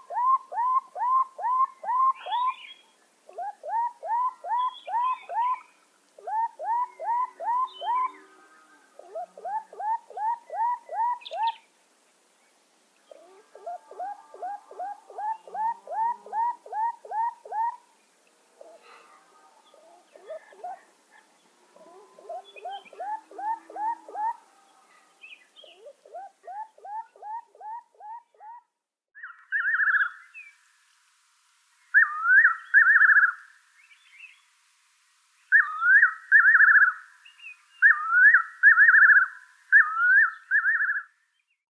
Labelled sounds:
Fiery-necked Nightjar (Caprimulgus pectoralis)